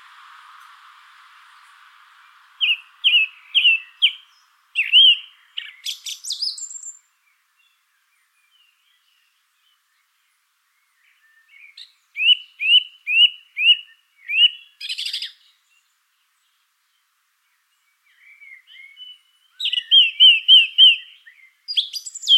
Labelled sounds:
Song Thrush (Turdus philomelos)
- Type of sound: song